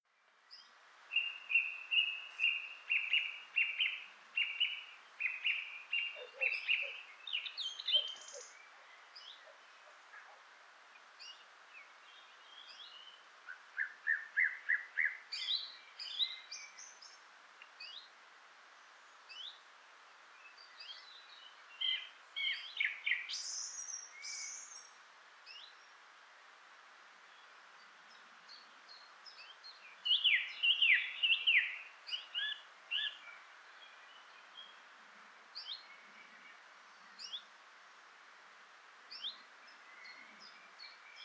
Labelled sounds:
Song Thrush (Turdus philomelos)
- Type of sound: song
- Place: Hobokense Polder, Antwerpen, Belgium
- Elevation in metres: 0
- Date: 2017-07-19 08:00